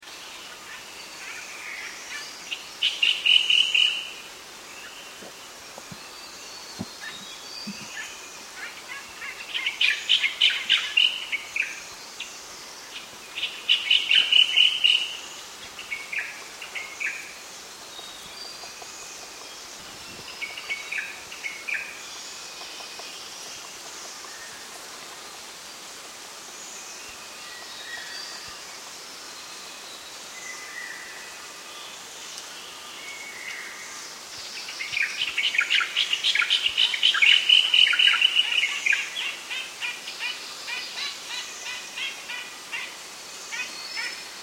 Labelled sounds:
Lesser Racket-tailed Drongo (Dicrurus remifer)
- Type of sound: call
- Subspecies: tectirostri
- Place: Below Bompu Camp Eagles Nest at 1200 m, India
- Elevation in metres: 1300
- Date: 2013-04-06 10:30